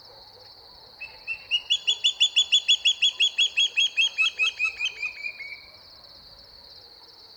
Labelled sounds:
Senegal Thick-knee (Burhinus senegalensis)
- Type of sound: contact call
- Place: Egypt Sandafa Al Far, Egypt
- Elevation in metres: 40
- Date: 2012-05-02 01:38